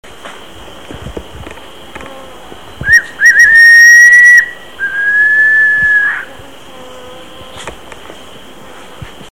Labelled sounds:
Western Striolated Puffbird (Nystalus obamai)
- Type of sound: song
- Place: Ridgetop, Cord. Vaquero, San Martin, Peru
- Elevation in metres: 1500
- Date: 2005-07-28 9:15